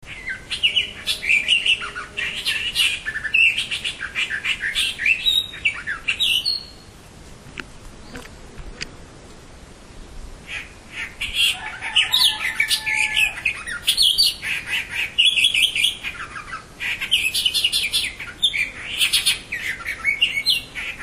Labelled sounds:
Saipan Reed Warbler (Acrocephalus hiwae)
- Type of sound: song
- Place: Alamagan, Micronesia
- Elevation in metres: 25
- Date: 2010-05-22 08:00
- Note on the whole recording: Considerably faster song than conspecific birds on Saipan. A different bird to XC351544 and XC351545